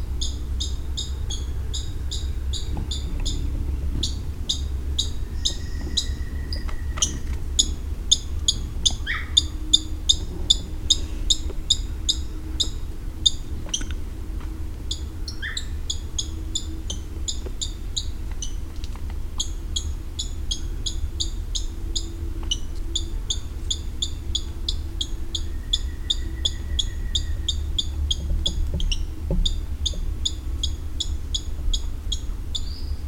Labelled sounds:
Mottle-cheeked Tyrannulet (Phylloscartes ventralis)
- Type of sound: call